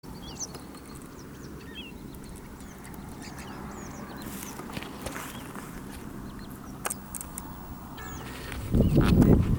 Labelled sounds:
Long-billed Plover (Charadrius placidus)
- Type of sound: flight call
- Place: Khorolskiy rayon, Primorskiy kray, Russian Federation
- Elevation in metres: 80
- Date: 2015-05-03 10:00